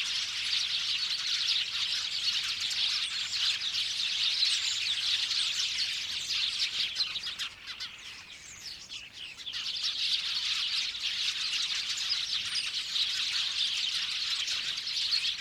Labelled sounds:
Eurasian Tree Sparrow (Passer montanus)